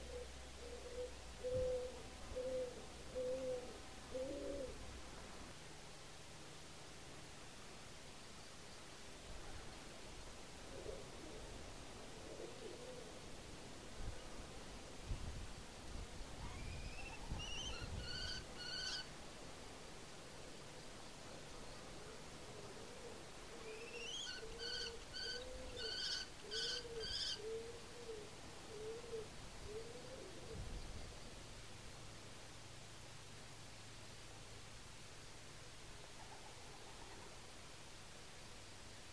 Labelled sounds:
Common Kestrel (Falco tinnunculus)
- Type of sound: call